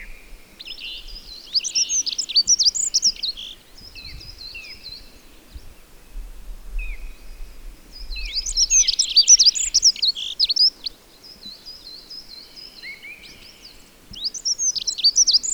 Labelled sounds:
Dunnock (Prunella modularis)